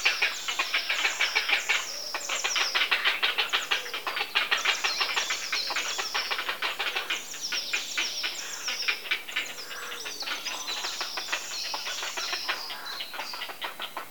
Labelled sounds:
Grey Heron (Ardea cinerea)